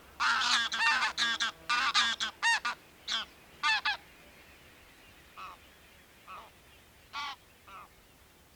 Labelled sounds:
Greylag Goose (Anser anser)
- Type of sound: flight call
- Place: Gmina Krzywiń (near Jerka), Kościan County, Greater Poland Voivodeship, Poland
- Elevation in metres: 70
- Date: 2021-08-10 09:30
- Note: Flooded meadows in small river valley. 6 bird flying above the observer. Recorder Zoom H5+Sennheiser MKE600. No edit